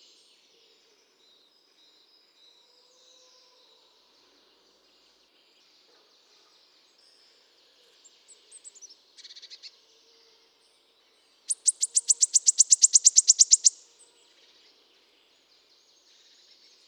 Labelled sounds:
Wood Warbler (Phylloscopus sibilatrix)